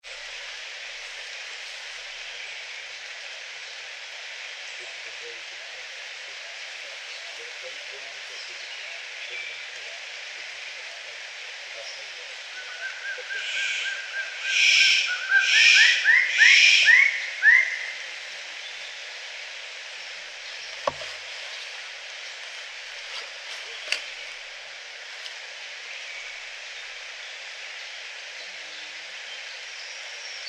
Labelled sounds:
Lesser Bird-of-paradise (Paradisaea minor)
- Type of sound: call
- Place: Anji Valley nr Mt Hagen Enga province, Papua New Guinea
- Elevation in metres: 2000
- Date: 2007-07-03 07:19